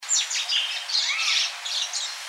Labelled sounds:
Squirrel Cuckoo (Piaya cayana)
- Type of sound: song
- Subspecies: mehleri
- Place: Laguna de Pedro Palo, Tena, Cundinamarca, Colombia
- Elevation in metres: 2100
- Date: 2000-03-18 09:36